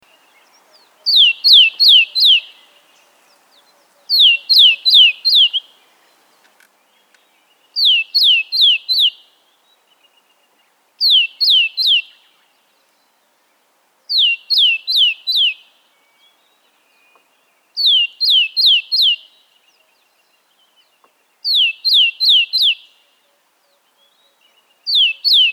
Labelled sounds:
White-browed Scrub Robin (Cercotrichas leucophrys)
- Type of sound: song
- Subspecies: leucophrys
- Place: Mkhuze Game Reserve, Kwazulu-Natal, South Africa
- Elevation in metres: 120
- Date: 2019-11-05 15:02